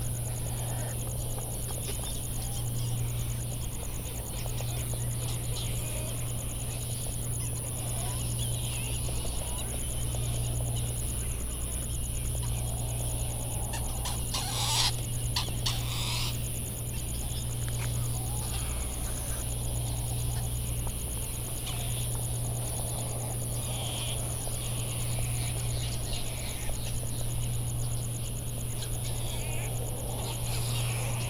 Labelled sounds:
Bonin Petrel (Pterodroma hypoleuca)